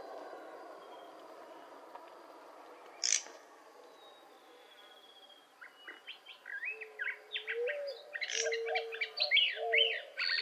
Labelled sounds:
Curve-billed Thrasher (Toxostoma curvirostre)
- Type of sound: song